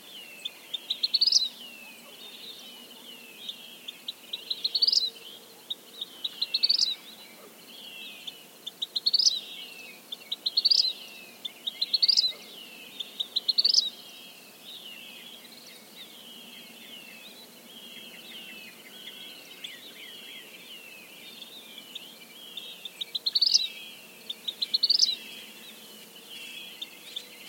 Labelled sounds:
Vermilion Flycatcher (Pyrocephalus obscurus)
- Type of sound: song